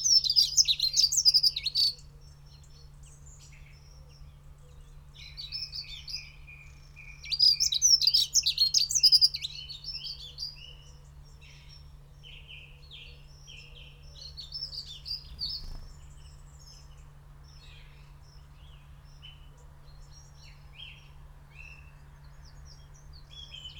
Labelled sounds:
Dunnock (Prunella modularis)